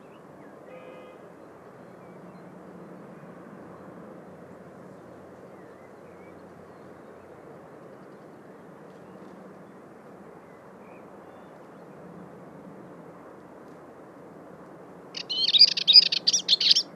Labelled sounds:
Dartford Warbler (Curruca undata)
- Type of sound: song